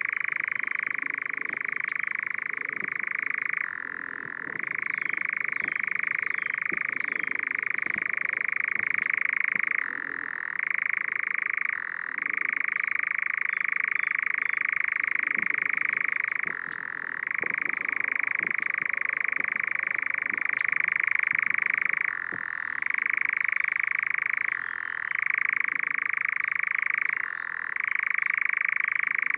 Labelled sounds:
European Nightjar (Caprimulgus europaeus)
- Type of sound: song